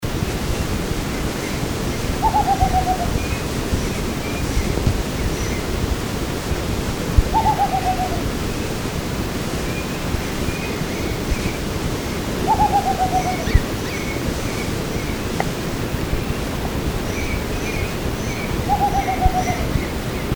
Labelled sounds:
White-throated Screech Owl (Megascops albogularis)
- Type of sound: song
- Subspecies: albogularis
- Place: Carchi: Cerro Mongus, Ecuador
- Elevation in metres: 3350
- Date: 1992-03-15